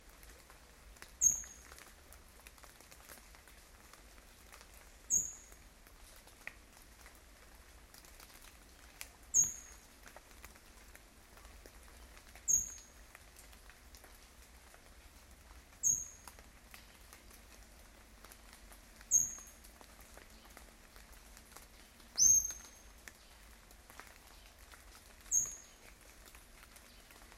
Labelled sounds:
Yellowish Flycatcher (Empidonax flavescens)
- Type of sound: call
- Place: Mexico Cerro del Huitepec, San Cristobal de las Casas, Chiapas, Mexico
- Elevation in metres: 2380
- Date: 2010-07-20